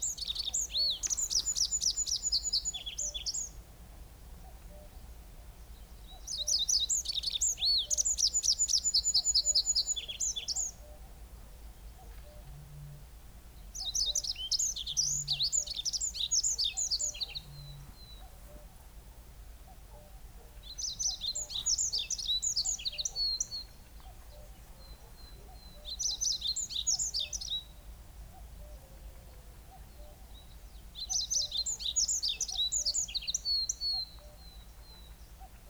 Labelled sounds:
Olive-backed Pipit (Anthus hodgsoni)
- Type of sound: song